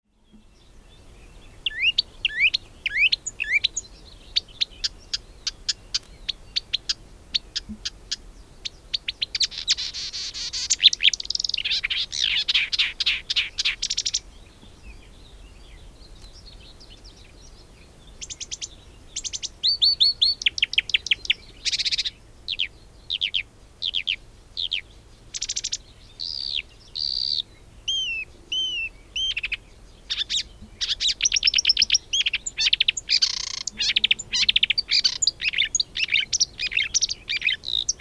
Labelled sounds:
Marsh Warbler (Acrocephalus palustris)
- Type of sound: song
- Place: Ellekrattet, Grenen, Skagen, Frederikshavn Municipality, North Denmark Region, Denmark
- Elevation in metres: 0
- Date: 2003-05-31 08:30